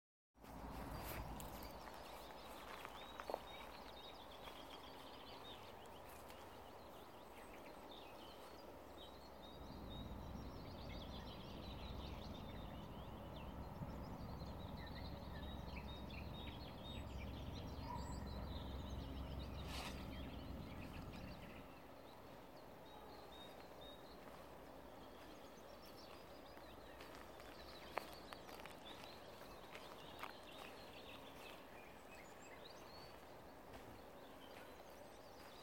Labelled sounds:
Thrush Nightingale (Luscinia luscinia)
- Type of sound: song, subsong
- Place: Hå, Rogaland, Norway
- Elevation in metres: 40
- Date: 2017-05-23 10:00
- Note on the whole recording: I am not sure if this is a Thrush nightingale or a common nightingale. Some say thrush nightingale that have'nt realy startes